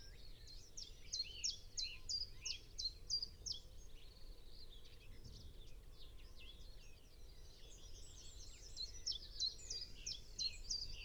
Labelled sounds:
Common Chiffchaff (Phylloscopus collybita)
- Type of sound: song